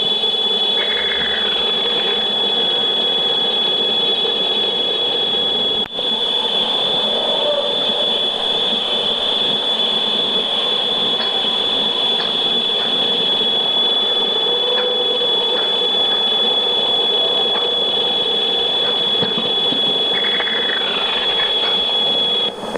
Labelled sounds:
Rusty-winged Antwren (Herpsilochmus frater)
- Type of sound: song